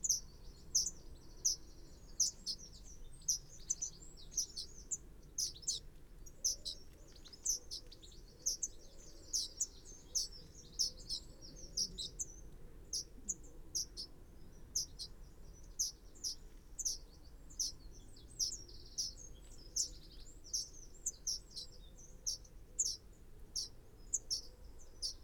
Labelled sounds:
Yellowhammer (Emberiza citrinella)
- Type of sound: call